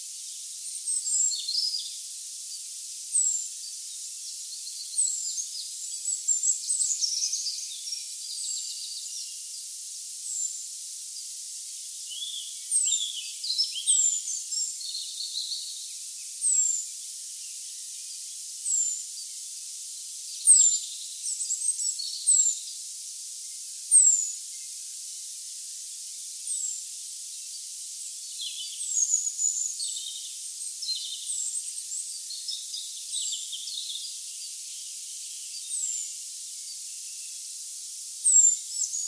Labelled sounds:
European Robin (Erithacus rubecula)
- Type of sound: alarm call